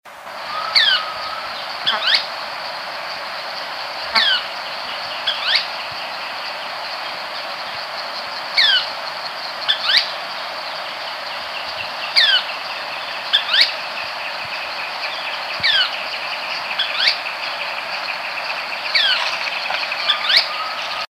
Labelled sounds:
Plain-crowned Spinetail (Synallaxis gujanensis)
- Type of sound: song
- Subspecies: certhiola
- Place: Pampas de Santa Rosa del río Yacuma, Beni, Bolivia
- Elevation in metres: 160
- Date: 2011-09-10 12:00
- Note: I found this song very similar to the records of Synallaxis albilora, but the area is far away for that... Do you think that it is Synallaxis gujanensis?